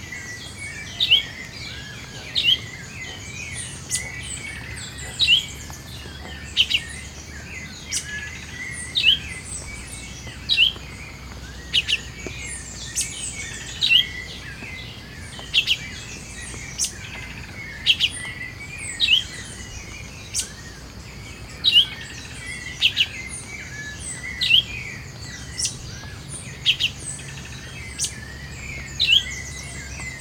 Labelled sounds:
Lemon-rumped Tanager (Ramphocelus icteronotus)
- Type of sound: dawn song